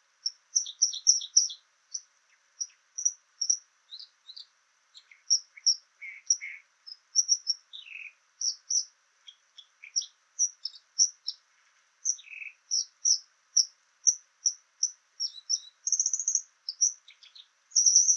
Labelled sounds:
White-throated Dipper (Cinclus cinclus)
- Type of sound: song